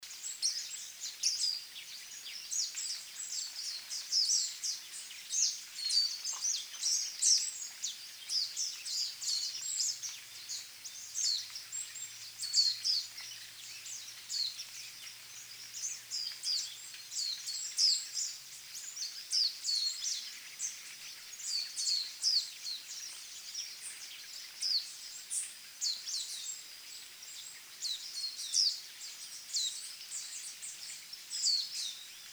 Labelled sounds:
Warbling White-eye (Zosterops japonicus)
- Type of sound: call
- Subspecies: vulcani
- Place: New Bataan, Compostela Valley, Davao Region, Philippines
- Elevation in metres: 1100
- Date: 2020-02-12 14:37